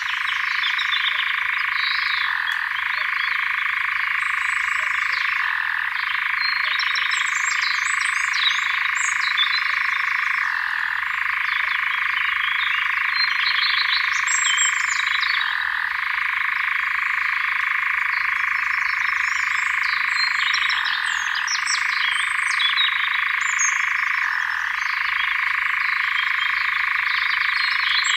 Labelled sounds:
European Nightjar (Caprimulgus europaeus)